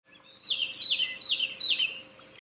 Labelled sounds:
Eurasian Blackcap (Sylvia atricapilla)
- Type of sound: song
- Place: Locarno, Locarno, Ticino, Switzerland
- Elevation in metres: 200
- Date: 2017-06-03 09:00